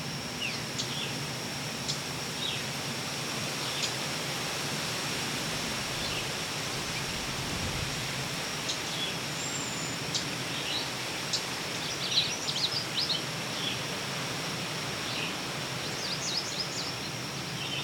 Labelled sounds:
Canada Warbler (Cardellina canadensis)
- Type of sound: song